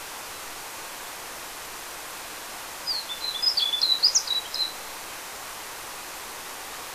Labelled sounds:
Dunnock (Prunella modularis)
- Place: La Roche-sur-Yon, Vendée, Pays de la Loire, France
- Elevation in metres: 60
- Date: 2021-04-04 22:02
- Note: SM4; Editing: Noise Reduction Pre-Amp: 26 dB; Gain: 16 dB; High pass filter: 1 kHz